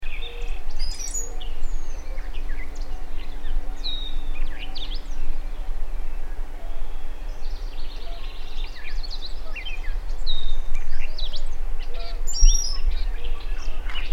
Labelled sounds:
Brown-headed Cowbird (Molothrus ater)
- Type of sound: km south of Fishing Lake, SK flight whistles from male
- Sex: male
- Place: 3 km south of Fishing Lake, SK, Canada
- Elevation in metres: 3
- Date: 2013-06-04 20:15